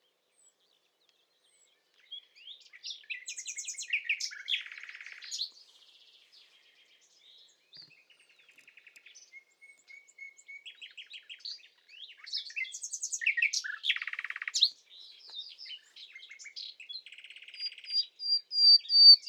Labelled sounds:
Common Nightingale (Luscinia megarhynchos)
- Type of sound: song